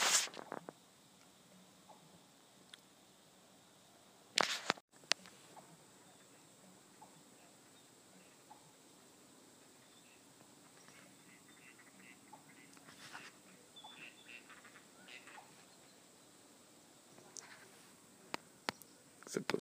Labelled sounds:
American Bittern (Botaurus lentiginosus)
- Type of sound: call
- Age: adult
- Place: Richmond, British Columbia, Canada
- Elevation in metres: 0
- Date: 2016-05-15 11:30